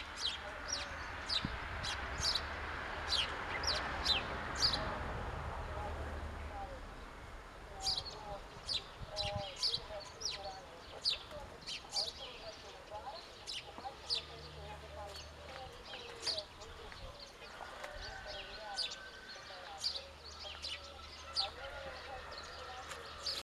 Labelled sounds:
Eurasian Tree Sparrow (Passer montanus)